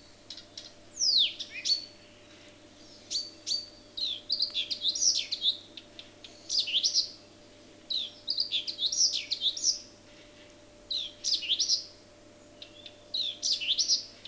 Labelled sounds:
Blyth's Reed Warbler (Acrocephalus dumetorum)